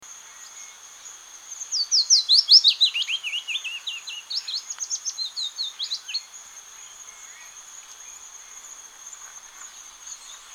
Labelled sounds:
Willow Warbler (Phylloscopus trochilus)
- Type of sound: song
- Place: Mvuu, Liwonde, Malawi
- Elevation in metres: 480
- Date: 2015-12-07 08:37